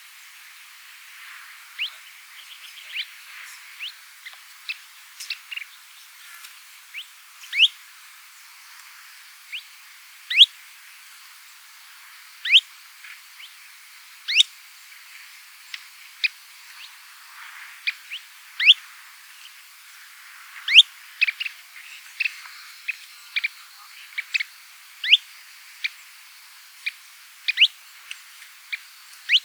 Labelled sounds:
Kentish Plover (Charadrius alexandrinus)
- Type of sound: alarm call